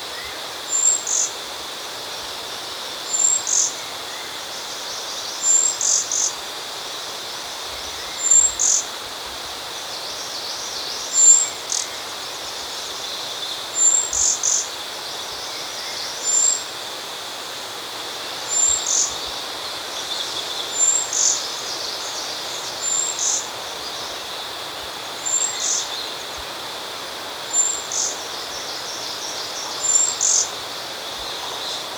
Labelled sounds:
Rufous-bellied Niltava (Niltava sundara)